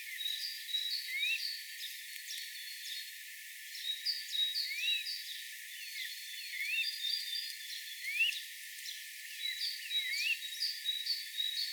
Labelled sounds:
Eurasian Nuthatch (Sitta europaea)
- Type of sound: call